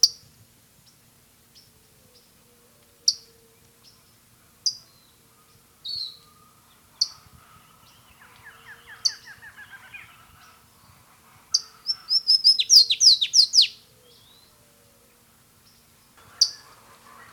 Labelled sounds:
Flavescent Warbler (Myiothlypis flaveola)